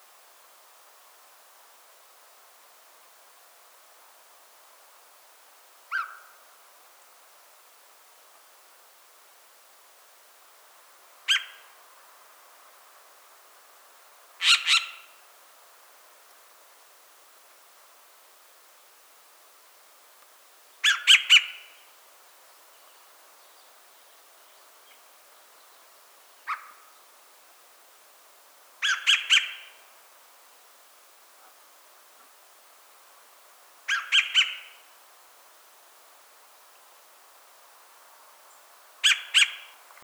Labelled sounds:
Siberian Jay (Perisoreus infaustus)
- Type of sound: call